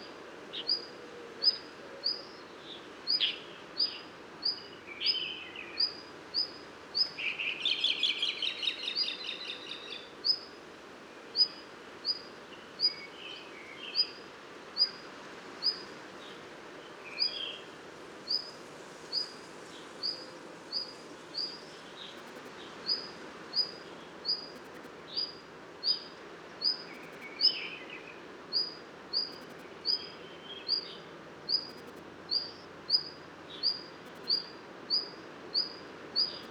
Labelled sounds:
Red-flanked Bluetail (Tarsiger cyanurus)
- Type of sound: call